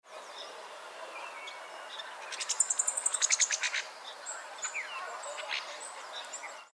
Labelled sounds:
Song Sparrow (Melospiza melodia)
- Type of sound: call
- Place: Réserve nationale de faune du cap Tourmente, La Côte-de-Beaupré, Québec, Canada
- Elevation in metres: 0
- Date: 2015-05-17 08:28
- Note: Aggressive interaction between two individuals (only one called as the other flew away). Habitat: shrubland, field, mature deciduous forest